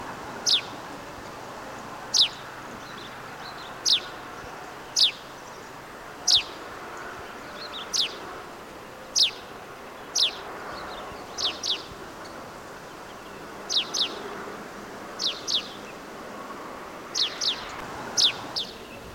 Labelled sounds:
Plain-backed Sparrow (Passer flaveolus)
- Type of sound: call
- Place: Tambon Song Khon, Amphoe Kaeng Khoi, Chang Wat Saraburi, Thailand
- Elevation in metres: 50
- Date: 2014-03-10 08:30